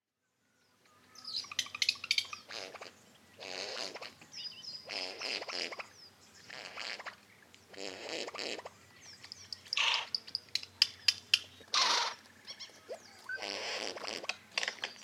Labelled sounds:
Spotted Bowerbird (Chlamydera maculata)
- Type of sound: call, song
- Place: Bowra Station, near Cunnamulla, Queensland, Australia
- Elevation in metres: 200
- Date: 2015-10-14 07:30
- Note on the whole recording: Song & a variety of calls from two birds at bower